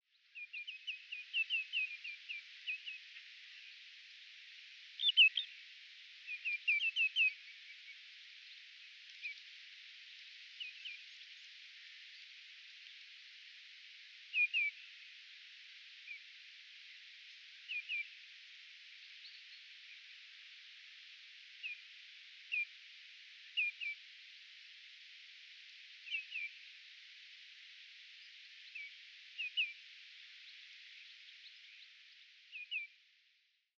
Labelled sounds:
Common Greenshank (Tringa nebularia)
- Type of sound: call, flight call
- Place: Burgh-Haamstede, Schouwen-Duiveland, Zeeland, Netherlands
- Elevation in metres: 10
- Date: 2023-08-18 07:28